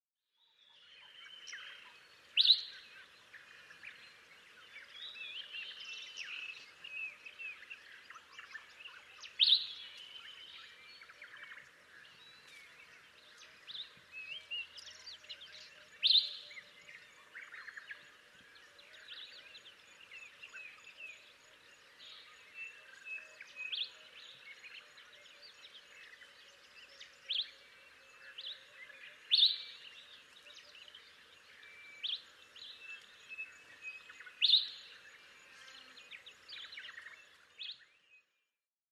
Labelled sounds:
Sombre Greenbul (Andropadus importunus)
- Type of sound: call
- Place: Mkhuze Game Reserve, Kwazulu-Natal, South Africa
- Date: 2014-11-04 08:00